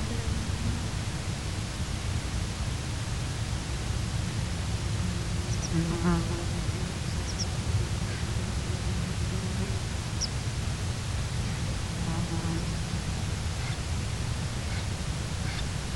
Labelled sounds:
Grey Wagtail (Motacilla cinerea)
- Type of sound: flight call